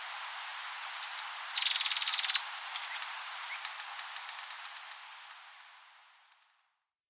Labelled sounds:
Ferruginous Antbird (Drymophila ferruginea)
- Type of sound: st4 ratlle
- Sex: male
- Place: Parque do Zizo, Sao Paulo State, Brazil
- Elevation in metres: 700
- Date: 2016-09-07 07:30